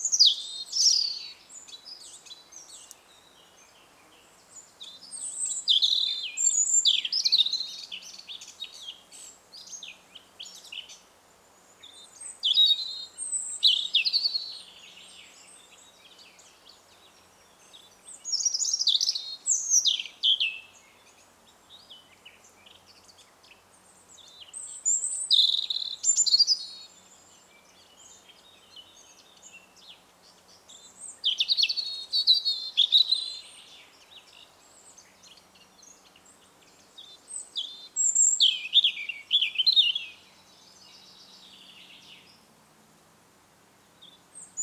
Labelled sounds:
European Robin (Erithacus rubecula)
- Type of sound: song